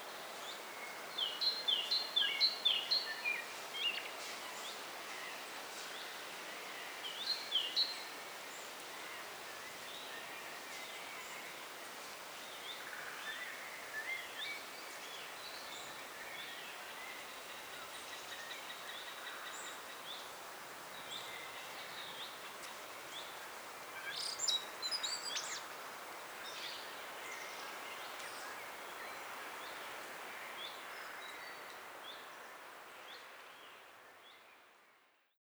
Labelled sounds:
Common Blackbird (Turdus merula)
- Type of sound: song